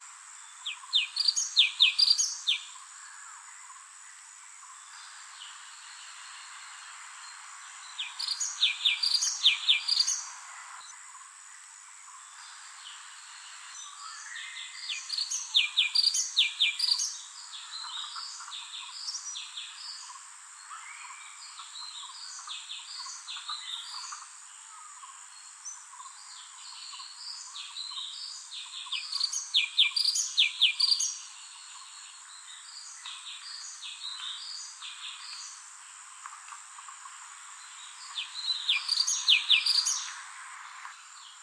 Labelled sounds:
Orange-bellied Leafbird (Chloropsis hardwickii)
- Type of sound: song
- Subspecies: malayana
- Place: Fraser's Hill, Pahang, Malaysia
- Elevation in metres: 1200
- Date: 2013-12-25 14:00